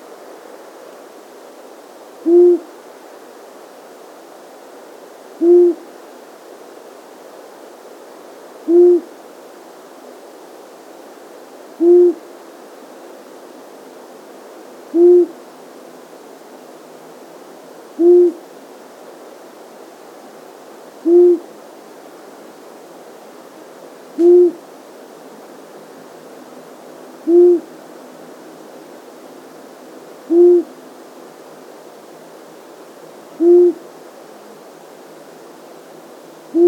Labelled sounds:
Long-eared Owl (Asio otus)
- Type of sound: song